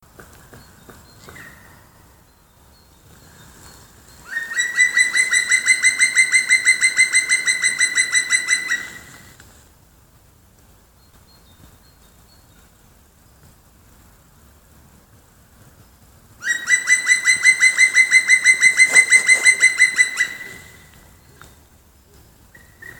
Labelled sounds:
Black Woodpecker (Dryocopus martius)
- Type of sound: song
- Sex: female
- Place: Driebergen-Rijsenburg, Utrechtse Heuvelrug, Utrecht, Netherlands
- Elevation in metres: 10
- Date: 2018-02-19 15:00
- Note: Female inspecting nest hole and singing. Male nearby